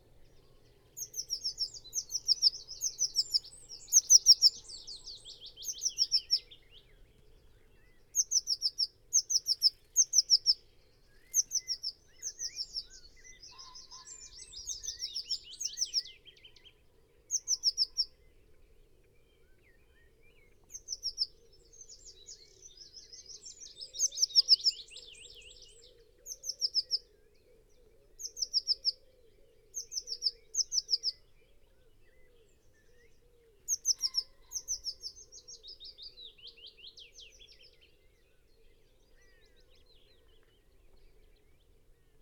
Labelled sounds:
Eurasian Blue Tit (Cyanistes caeruleus)
- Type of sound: call
- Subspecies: obscurus
- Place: Ryedale District, (near West Lutton), North Yorkshire, England, United Kingdom
- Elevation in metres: 90
- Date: 2019-04-21 05:49